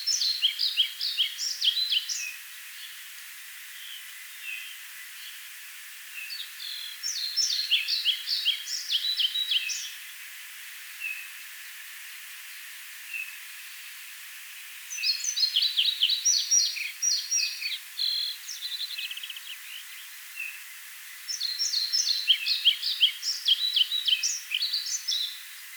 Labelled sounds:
European Pied Flycatcher (Ficedula hypoleuca)